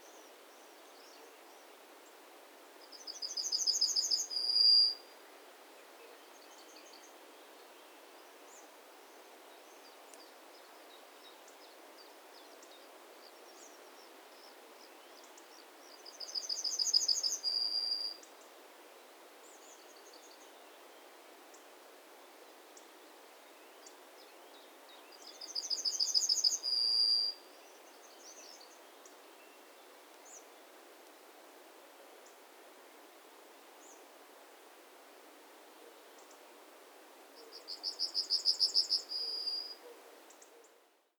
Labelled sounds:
Yellowhammer (Emberiza citrinella)
- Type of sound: song